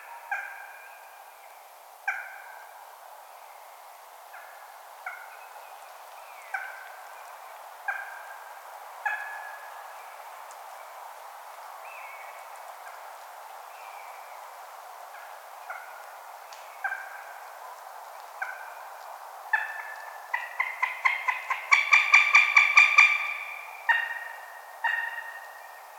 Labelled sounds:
Northern Goshawk (Accipiter gentilis)